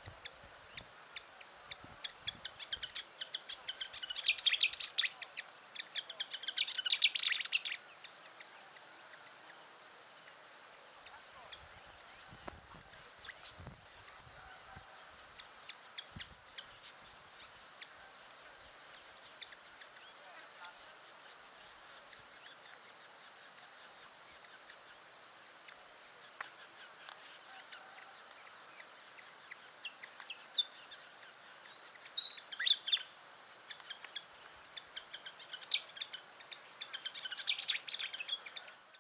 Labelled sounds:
Malaysian Pied Fantail (Rhipidura javanica)
- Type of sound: song